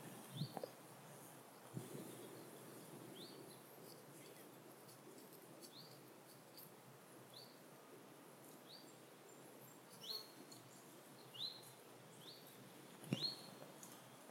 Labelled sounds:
Common Chiffchaff (Phylloscopus collybita)
- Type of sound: call
- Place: Bobingen / Schwettinger -in Bayern, Germany
- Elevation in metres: 516
- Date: 2021-09-07
- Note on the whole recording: in farmlands and mixed forest -- by walks of me {moved with my rollator} ... date/time now: Tuesday 07.09.2021... 'morning' a.m. MEZ . ..{{-batch01}} place: (( KUSApoleWOIDmitTE-bisPath-03-07 )) [ort: schwettinger mixed forest-waldweg MITTE] here: this now is in {a more smaller} mixed forest ... all birds of this stroll 07.09.21 hear here . background noise: wind on mike